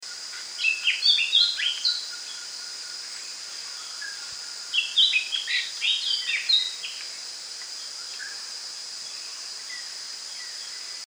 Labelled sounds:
Tessmann's Flycatcher (Muscicapa tessmanni)
- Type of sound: song
- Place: Bobiri Butterfly Reserve, Ghana
- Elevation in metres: 240
- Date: 2016-04-15